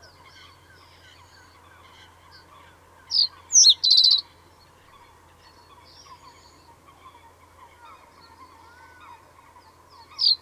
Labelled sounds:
Common Reed Bunting (Emberiza schoeniclus)
- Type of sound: song